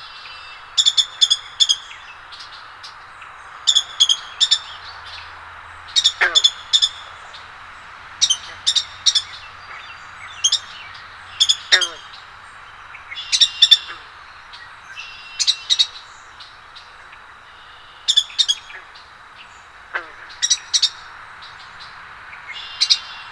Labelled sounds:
Virginia Rail (Rallus limicola)
- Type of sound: call